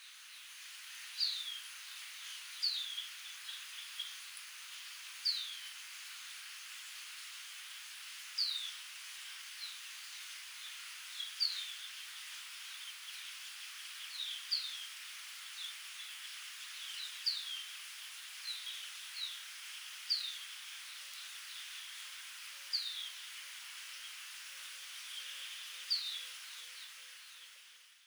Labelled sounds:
Northern Yellow White-eye (Zosterops senegalensis)
- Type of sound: call
- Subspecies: senegalensis
- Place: Réserve Naturelle Communautaire de Dindefelo, Kédougou, Senegal
- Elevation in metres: 240
- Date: 2018-02-25 11:00